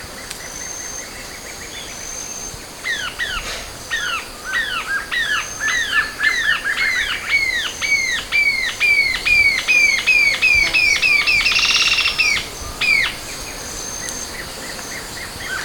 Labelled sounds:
Green-tailed Jacamar (Galbula galbula)
- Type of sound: song
- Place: Karanambu Ranch, Guyana
- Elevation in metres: 90
- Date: 2012-10-28 07:30